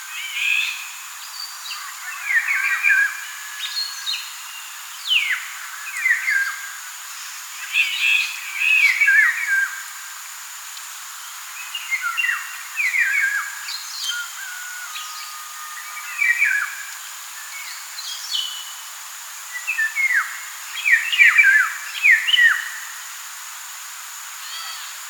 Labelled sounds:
Eurasian Golden Oriole (Oriolus oriolus)